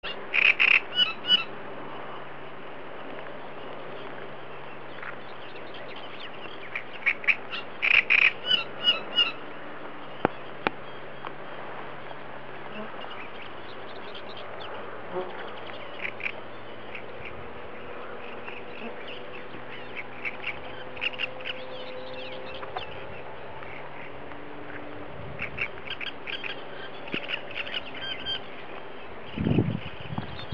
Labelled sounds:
Great Reed Warbler (Acrocephalus arundinaceus)
- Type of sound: song
- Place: Poretskiy rayon, Chuvashia, Russian Federation
- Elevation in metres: 90
- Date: 2007-06-17 08:00